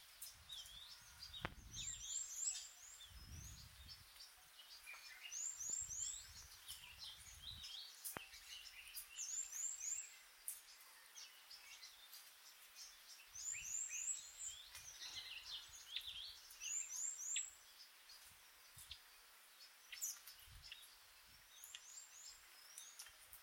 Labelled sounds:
Red-cheeked Cordon-bleu (Uraeginthus bengalus)
- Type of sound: call